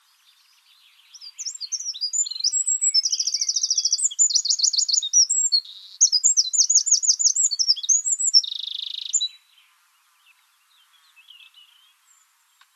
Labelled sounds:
Eurasian Wren (Troglodytes troglodytes)
- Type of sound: song
- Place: Setzu (near Giara di Gesturi), Provincia del Medio Campidano, Sardegna, Italy
- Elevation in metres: 550
- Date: 2017-05-16 09:00